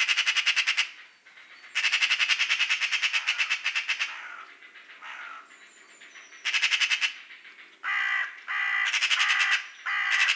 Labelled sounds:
Eurasian Magpie (Pica pica)
- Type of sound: alarm call